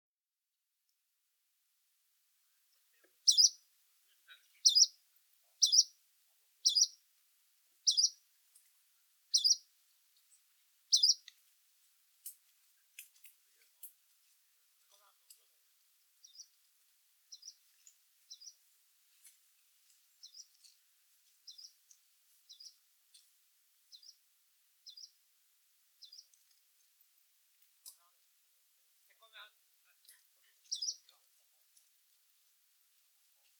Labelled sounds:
Hume's Leaf Warbler (Phylloscopus humei)
- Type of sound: flight call
- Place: Brandholmens reningsverk, Nyköping, Sweden
- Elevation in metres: 1
- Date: 2020-12-05 09:27